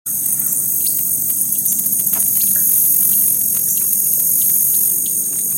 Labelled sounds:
Willow Flycatcher (Empidonax traillii)
- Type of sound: call
- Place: Paynes Prairie State Park, Cones Dike trail (Visitor Center access), Alachua County, FL, United States
- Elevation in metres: 20
- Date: 2018-08-25 09:00
- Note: Excerpt from a two-channel recording on handheld Sony PCM-M10, mixed down to mono; no other modifications; Heard several soft but distinct "whit" calls from two empid flycatchers; both individuals clearly seen near top of oak tree along fenceline, just before trail disappears under water (roughly one mile from Paynes Prairie State Park Visitor Center); First two (of three) "whit" calls from one WIFL, third (fainter) "whit" call probably from the second WIFL; Both birds interacted, vocalized, perched for about two-three minutes briefly in same tree; Typical empid flycatcher plumage; I was unable to determine age or sex; Both birds in view for between two-three minutes, sporadically calling (heard only "whit" call), then disappeared